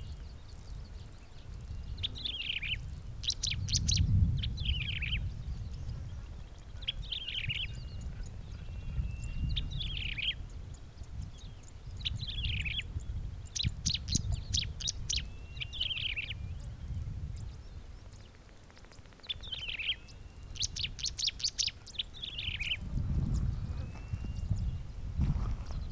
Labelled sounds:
Levaillant's Cisticola (Cisticola tinniens)
- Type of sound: song